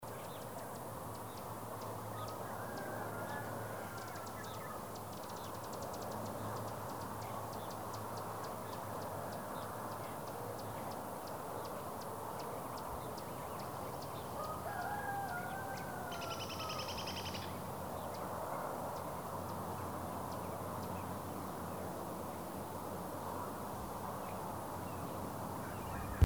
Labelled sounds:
Beautiful Sheartail (Calothorax pulcher)
- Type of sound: call
- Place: Oaxaca, El Yagul Ruins, Mexico
- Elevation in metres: 1690
- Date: 2007-03-02 09:55
- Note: Calls from fly-by individual in open desert cactus and thorn-scrub